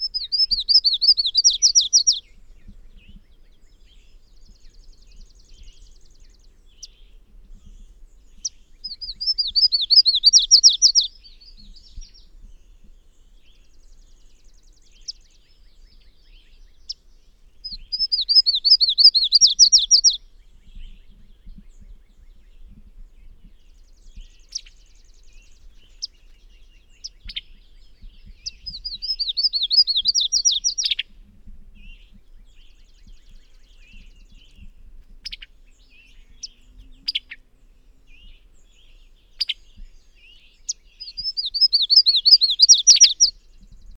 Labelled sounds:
Yellow-throated Warbler (Setophaga dominica)